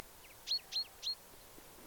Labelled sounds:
Common Chaffinch (Fringilla coelebs)
- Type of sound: call
- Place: Philippeville, Namur, Wallonie, Belgium
- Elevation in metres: 280
- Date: 2020-09-06 08:40
- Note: Telinga Pro 5 + Mixpre 3, +10dB, HP Filter 1000Hz, -6dB